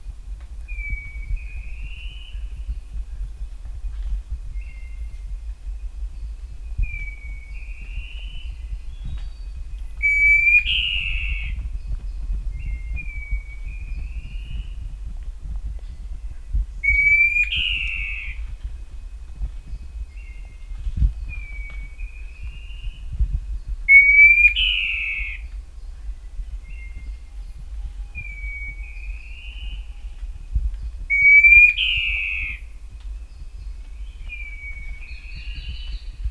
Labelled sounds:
Marbled Wren-Babbler (Turdinus marmoratus)
- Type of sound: song